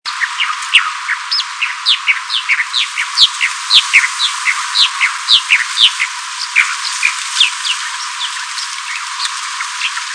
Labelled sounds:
Bahama Mockingbird (Mimus gundlachii)
- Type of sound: song
- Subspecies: gundlachii
- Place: Cayo Guillermo, Ciego de Avila, Cuba
- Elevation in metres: 5
- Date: 2011-04-09 17:00